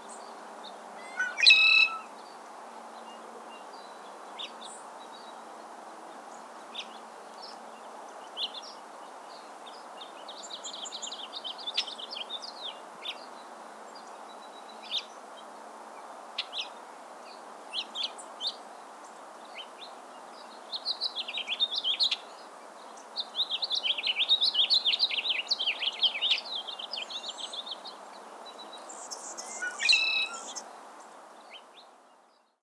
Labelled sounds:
Red-winged Blackbird (Agelaius phoeniceus)